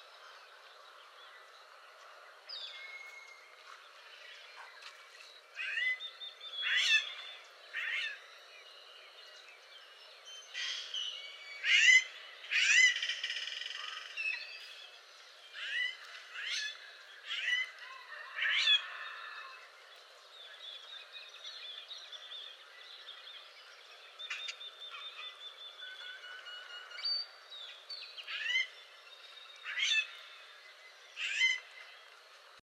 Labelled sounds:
Mexican Cacique (Cassiculus melanicterus)
- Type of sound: call